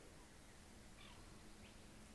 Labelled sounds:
Baillon's Crake (Zapornia pusilla)
- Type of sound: call
- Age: adult
- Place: Arrondissement d'Abbeville (near Port-le-Grand), Somme, Hauts-de-France, France
- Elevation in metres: 0
- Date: 2021-07-01 02:23
- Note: An other individual, different of the five singing males detected this night on this site (See my others recording of Baillon's Crake for this date and night)